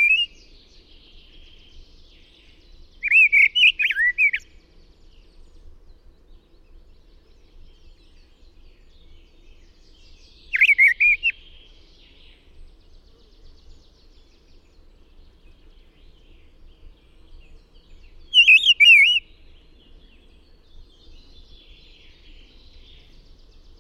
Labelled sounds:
Mistle Thrush (Turdus viscivorus)
- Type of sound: song